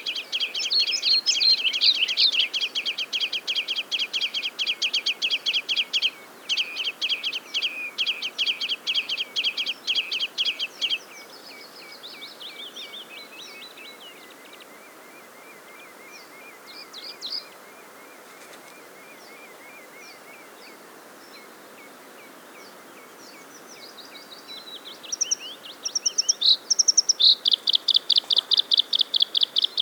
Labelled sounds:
Bluethroat (Luscinia svecica)
- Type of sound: song